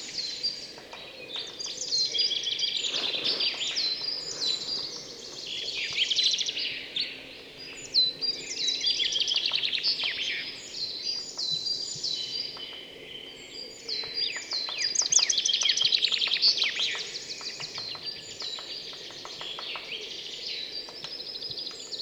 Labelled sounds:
Eurasian Three-toed Woodpecker (Picoides tridactylus)
- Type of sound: drumming